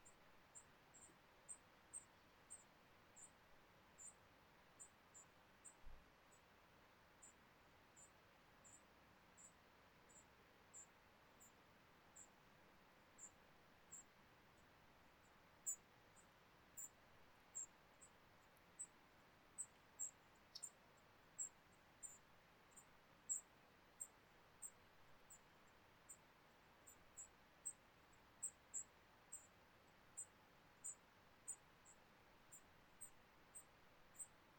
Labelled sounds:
Spotted Flycatcher (Muscicapa striata)